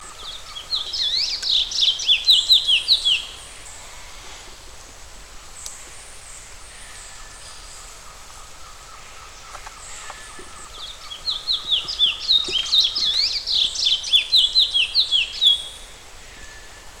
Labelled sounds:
Chestnut-bellied Seed Finch (Sporophila angolensis)
- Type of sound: song
- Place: Rio Grande area, Bolivar, Venezuela
- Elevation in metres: 100
- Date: 1994-02-13
- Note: ID certainty 100%. (Archiv. tape 7 side A track 18 seq. A)